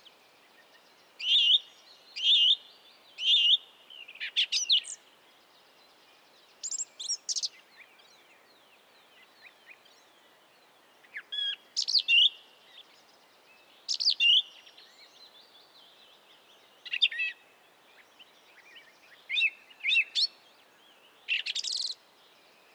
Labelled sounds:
Song Thrush (Turdus philomelos)
- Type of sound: song